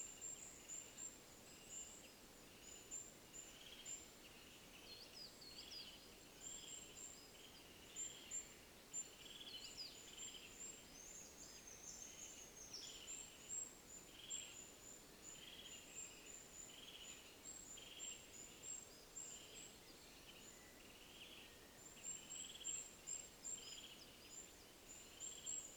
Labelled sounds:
Eurasian Treecreeper (Certhia familiaris)
- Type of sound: song